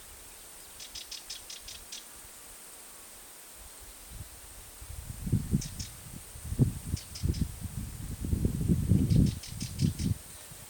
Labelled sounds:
Sardinian Warbler (Curruca melanocephala)
- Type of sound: call
- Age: adult
- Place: Carloforte, Province of South Sardinia, Sardinia, Italy
- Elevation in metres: 10
- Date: 2023-10-10 11:03